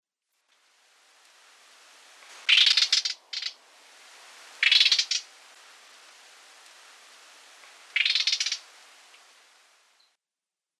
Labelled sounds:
Munchique Wood Wren (Henicorhina negreti)
- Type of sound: alarm call
- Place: Alrededores de El Planchon (PNN Munchique), Charguayaco, Vereda La Romelia, Mpio El Tambo, Cauca, Colombia
- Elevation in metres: 2395
- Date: 2000-09-28